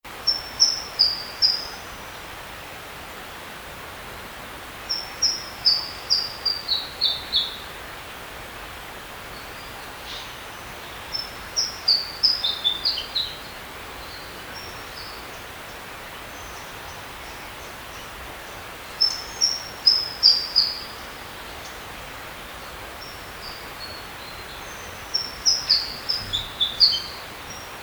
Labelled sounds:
Olive Sunbird (Cyanomitra olivacea)
- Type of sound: song
- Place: Ndundulu, Udzungwa Mts, Iringa Region, Tanzania
- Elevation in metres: 1550
- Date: 1991-07-31 06:48